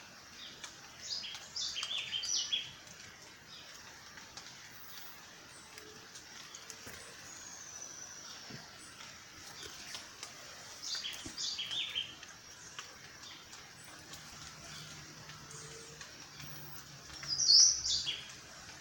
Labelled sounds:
Isthmian Wren (Cantorchilus elutus)